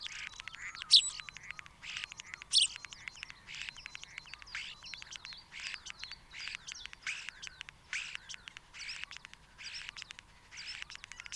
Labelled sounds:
Common Starling (Sturnus vulgaris)
- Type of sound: song